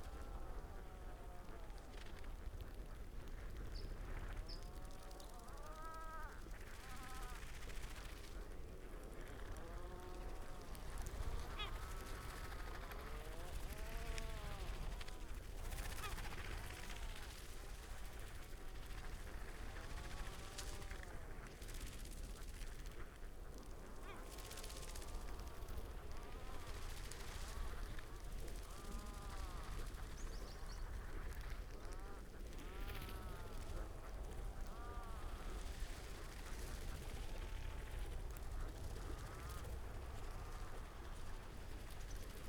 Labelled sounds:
Atlantic Puffin (Fratercula arctica)
- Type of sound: call